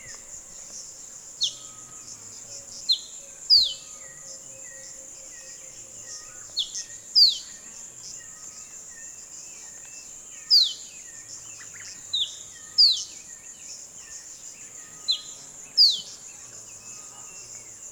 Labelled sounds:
Amethyst Sunbird (Chalcomitra amethystina)
- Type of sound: call
- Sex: male
- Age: adult
- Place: Kamale, Marafa, Kilifi County, Kenya
- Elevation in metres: 190
- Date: 2011-11-07 08:00